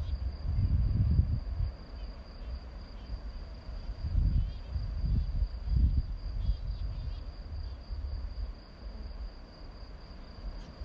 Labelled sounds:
Cory's Shearwater (Calonectris borealis)
- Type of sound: song